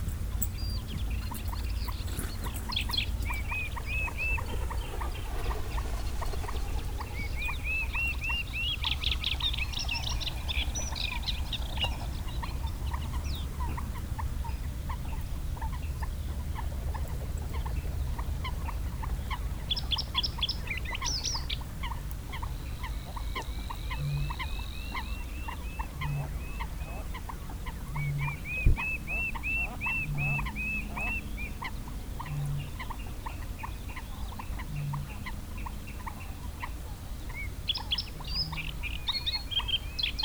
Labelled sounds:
Moustached Warbler (Acrocephalus melanopogon)
- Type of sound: song